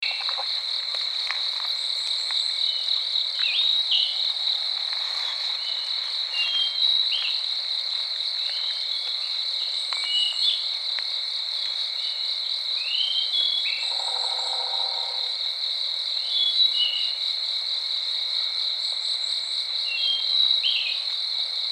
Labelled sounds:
Ryukyu Flycatcher (Ficedula owstoni)
- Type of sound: song
- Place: Yuwandake area, Amami Island, Japan
- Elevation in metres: 550
- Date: 2013-06-16 05:36
- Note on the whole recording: Natural song, deciduous forest. Different bird to XC156004, XC156005, XC156006. presumably a male. Sometimes split as Ryukyu (Owston's) Flycatcher Ficedula owstoni